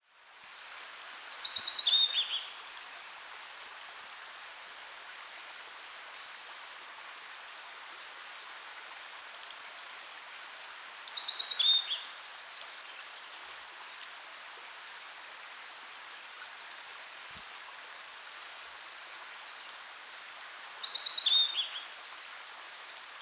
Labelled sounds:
Tristram's Bunting (Emberiza tristrami)
- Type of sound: song
- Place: Khinganskiy Zapovednik, Russian Federation
- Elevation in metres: 170
- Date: 2017-05-13 10:30